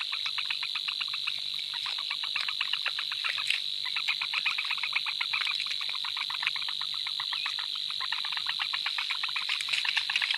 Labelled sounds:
Eurasian Bittern (Botaurus stellaris)
- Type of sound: begging call
- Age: juvenile
- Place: Engures ezers, Latvia
- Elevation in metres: 0
- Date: 2017-05-23 21:55
- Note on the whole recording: Begging of 15-18 days old chicks. Prominent Savi's warbler. Recorded from webcam Bittern (Lielais dumpis), Lake Engure (N), Latvia